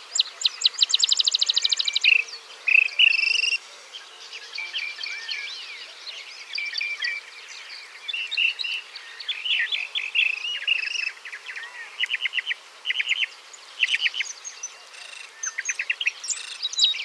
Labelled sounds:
Northern Mockingbird (Mimus polyglottos)